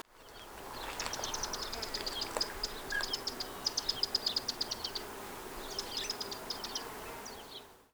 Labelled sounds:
Dusky-tailed Canastero (Pseudasthenes humicola)
- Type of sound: call
- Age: adult
- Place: El tranque de Nogales, Quillota, Valparaíso, Chile
- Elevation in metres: 260
- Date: 2023-12-30 18:30
- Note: ZOOM0002-canastero chileno-contact call.wav